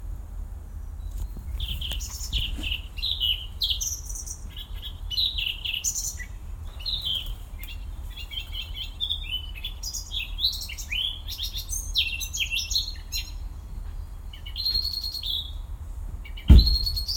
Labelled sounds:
Eurasian Blackcap (Sylvia atricapilla)
- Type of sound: song
- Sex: male
- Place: Raderthal, Köln, Nordrhein-Westfalen, Germany
- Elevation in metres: 50
- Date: 2018-04-29 09:00
- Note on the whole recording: - 3 recordings stiched together - in bushes on urbon fallow - lots of imitations, first believed to hear a icterine warbler (Hippolais icterina) until we saw it singing